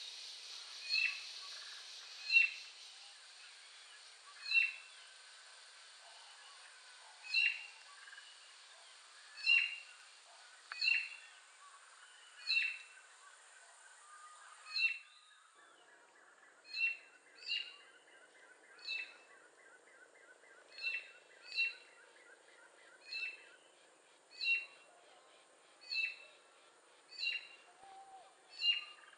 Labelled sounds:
Hauxwell's Thrush (Turdus hauxwelli)
- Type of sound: song